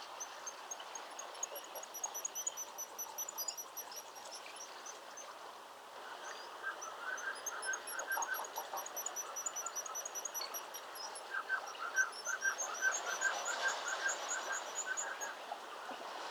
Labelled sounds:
Black Guillemot (Cepphus grylle)